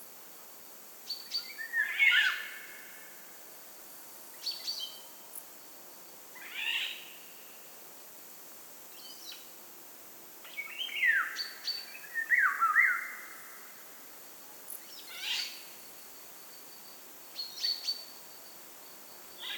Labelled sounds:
Eurasian Golden Oriole (Oriolus oriolus)